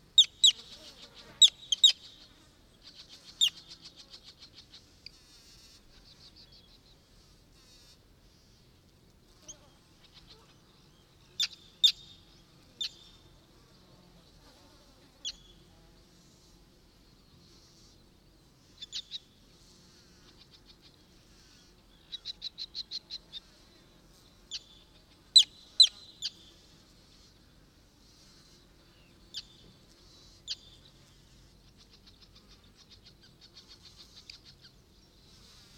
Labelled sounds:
Arctic Tern (Sterna paradisaea)